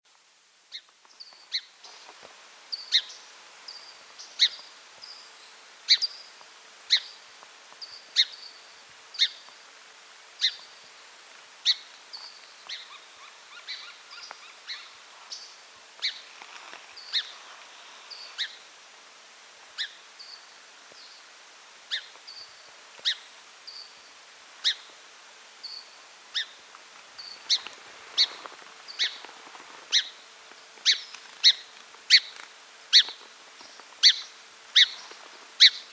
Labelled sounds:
Song Sparrow (Melospiza melodia)
- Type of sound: call
- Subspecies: heermanni
- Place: Catavina, Baja California, Mexico
- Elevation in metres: 500
- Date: 2001-03-04 07:20
- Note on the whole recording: cooperi of earlier lists